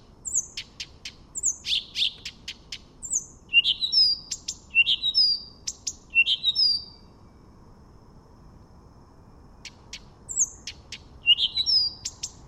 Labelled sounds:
Blyth's Reed Warbler (Acrocephalus dumetorum)
- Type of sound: song